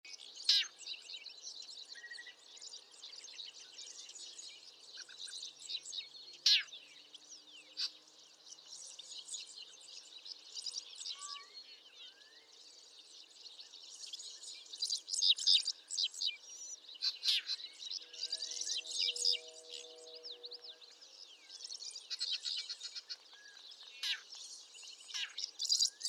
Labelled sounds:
Yellow-breasted Chat (Icteria virens)
- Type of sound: call
- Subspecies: virens
- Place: Prairie State Park, MO, United States
- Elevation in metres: 260
- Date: 2023-05-09 07:11